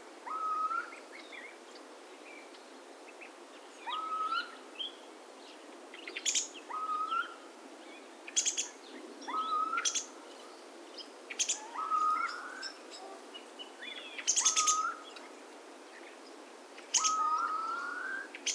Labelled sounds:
Little Owl (Athene noctua)
- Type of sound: call